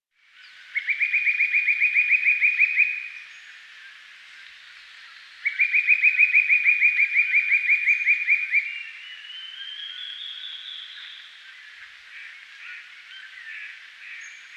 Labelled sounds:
White-eyed Attila (Attila bolivianus)
- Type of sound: call
- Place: Cocha Camungo, Madre de Dios, Peru
- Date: 2009-07-25 07:30
- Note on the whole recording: ID certainty 100%. (Archiv. tape 544 side A track 65 seq. A)